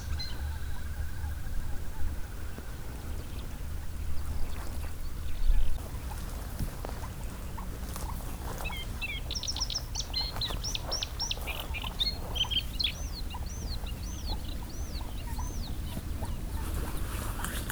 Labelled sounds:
Moustached Warbler (Acrocephalus melanopogon)
- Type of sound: song